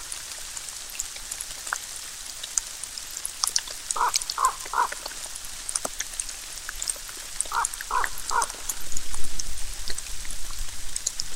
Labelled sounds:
Northern Raven (Corvus corax)
- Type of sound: call